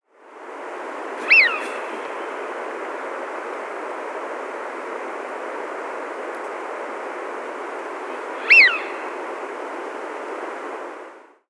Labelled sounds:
Eurasian Wigeon (Mareca penelope)
- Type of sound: call
- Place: Älvdalen Municipality, Dalarna County, Sweden
- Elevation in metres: 650
- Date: 2022-05-29 21:00